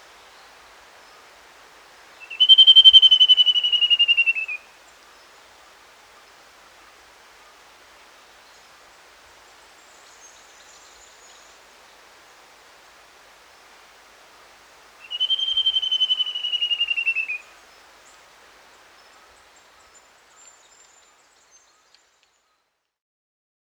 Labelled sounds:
Slaty-crowned Antpitta (Grallaricula nana)
- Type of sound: song